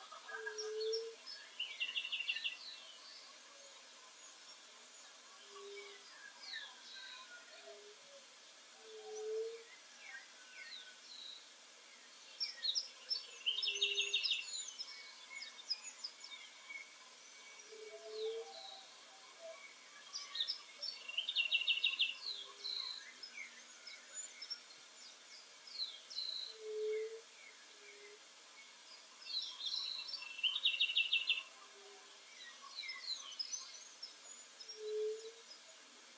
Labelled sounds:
White-tipped Dove (Leptotila verreauxi)
- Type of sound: song